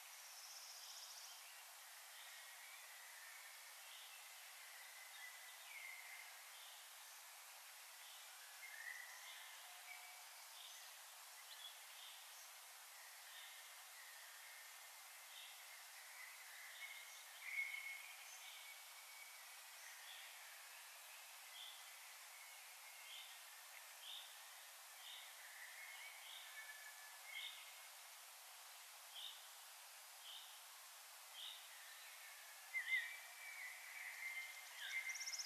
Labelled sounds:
Common Blackbird (Turdus merula)
- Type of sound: song